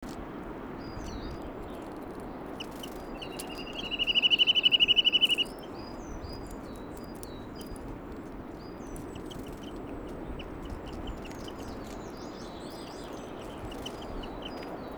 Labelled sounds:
Corsican Nuthatch (Sitta whiteheadi)
- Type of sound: song
- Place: Asco, Haute-Corse, Corsica, France
- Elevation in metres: 1100
- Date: 2001-03-23 14:00